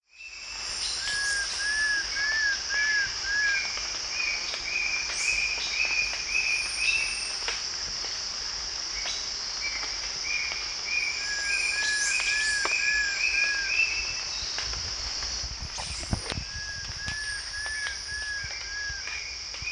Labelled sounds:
Fasciated Antshrike (Cymbilaimus lineatus)
- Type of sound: song
- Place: Iracema Falls, Presidente Figuereido, AM, Brazil
- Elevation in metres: 120
- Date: 2019-03-29 08:50
- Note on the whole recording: Terra firme, interior of tall forest. Light rain on background